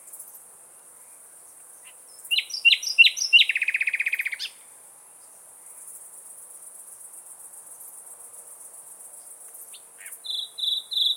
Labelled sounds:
Common Nightingale (Luscinia megarhynchos)
- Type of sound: song